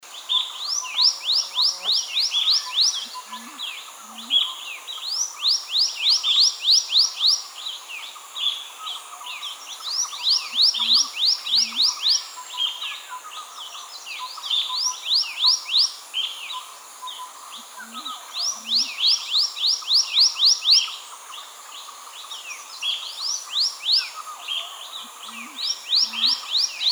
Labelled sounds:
Scarlet Minivet (Pericrocotus speciosus)
- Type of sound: song
- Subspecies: semiruber
- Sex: male
- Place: east of Ho Tuyen Lam Lake, Dalat Plateau, Lam Ha District, Lâm Đồng, Vietnam
- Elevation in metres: 1500
- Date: 2014-03-08 06:54